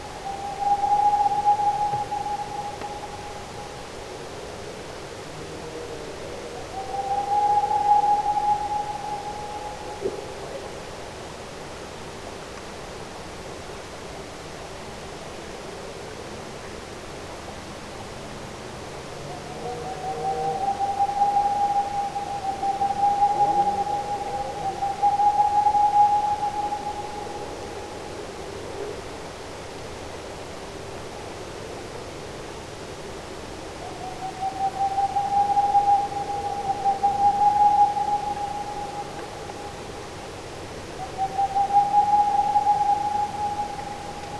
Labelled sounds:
Boreal Owl (Aegolius funereus)
- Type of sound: song
- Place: Gisslaren, Uppland, Sweden
- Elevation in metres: 30
- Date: 2021-02-28 22:38